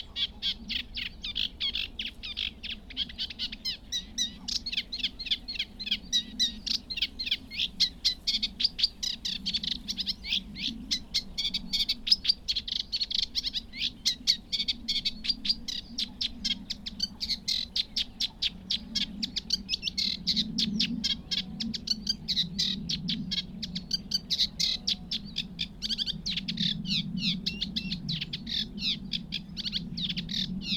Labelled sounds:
Eurasian Reed Warbler (Acrocephalus scirpaceus)
- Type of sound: song